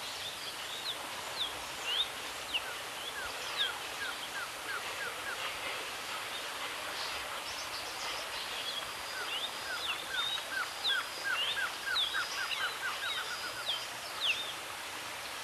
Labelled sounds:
Crimson-fronted Cardinal (Paroaria baeri)
- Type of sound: song